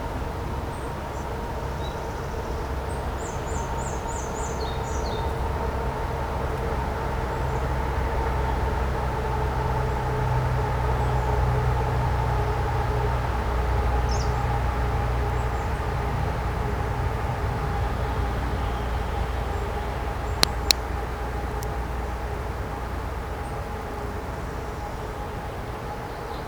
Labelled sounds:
Red-breasted Flycatcher (Ficedula parva)
- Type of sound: song